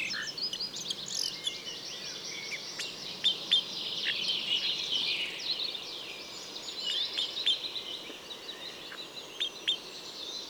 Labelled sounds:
Parrot Crossbill (Loxia pytyopsittacus)
- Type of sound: song